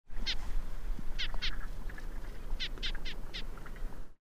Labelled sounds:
White-fronted Chat (Epthianura albifrons)
- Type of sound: call
- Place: Deniliquin area, New South Wales, Australia
- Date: 2023-10-16 17:00